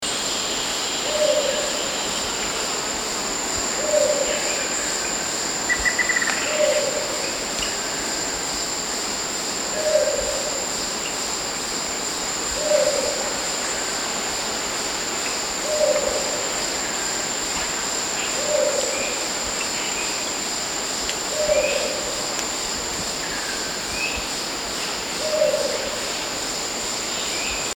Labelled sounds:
Rufous-winged Ground Cuckoo (Neomorphus rufipennis)
- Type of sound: song
- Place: Amajari, State of Roraima, Brazil
- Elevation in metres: 130
- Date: 2019-02-06 07:30